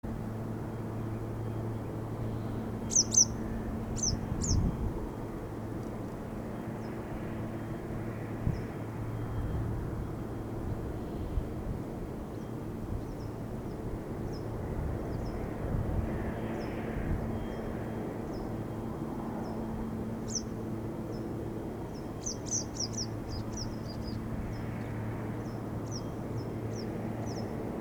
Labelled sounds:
Western Yellow Wagtail (Motacilla flava)
- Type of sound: call, flight call
- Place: Noyabrsk, Gorod Noyabr'sk, Yamalo-Nenets Autonomous Okrug, Russian Federation
- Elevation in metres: 90
- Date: 2018-06-04 08:00